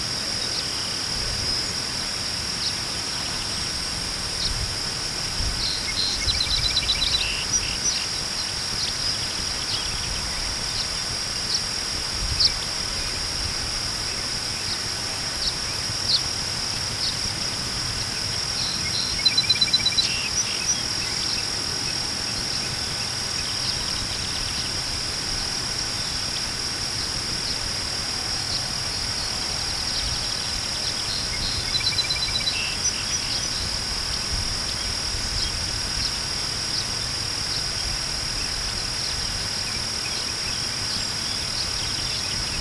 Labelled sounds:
Willow Flycatcher (Empidonax traillii)
- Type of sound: call, greep
- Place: New Jersey (near Franklin Township), Somerset County, New Jersey, United States
- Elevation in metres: 30
- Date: 2020-06-12 08:00